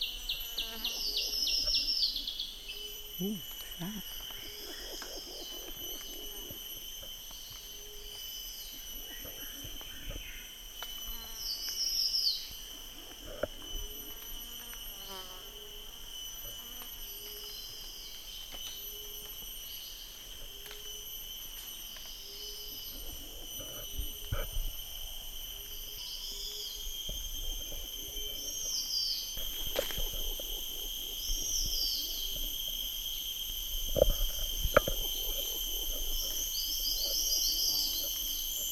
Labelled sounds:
Green Imperial Pigeon (Ducula aenea)
- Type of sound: alarm call, call
- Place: Bintulu District (near Sebauh), Bahagian Bintulu, Sarawak, Malaysia
- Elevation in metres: 20
- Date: 2019-09-15 08:05
- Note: This is a recording of a vocalization we collected while doing some point counts in peatswamp forest. The sounds were not terribly far away (maybe 30 m) but we could not get a view of the birds making the sound (there were at least two individuals based on our estimates of the locations of the sound and you might hear they overlap one another in some of the sounds). Does Chalcophaps indica make any other sound than the typical sound heard in this recording that occurs in the range of 260-560 hz? The mystery sound is a sort of growling purring sound that ranges between 100 - 600 hz